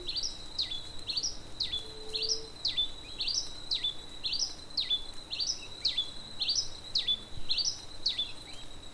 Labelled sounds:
Grey Pileated Finch (Coryphospingus pileatus)
- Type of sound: song
- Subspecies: pileatus
- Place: Ecopousada Beira de Mato, São Roque de Minas, Minas Gerais, Brazil
- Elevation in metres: 800
- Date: 2016-12-29 07:00